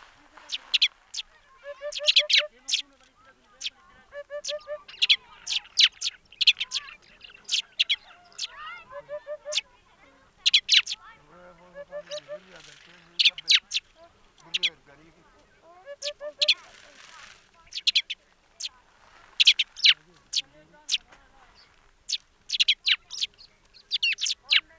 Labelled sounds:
Shelley's Sparrow (Passer shelleyi)
- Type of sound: call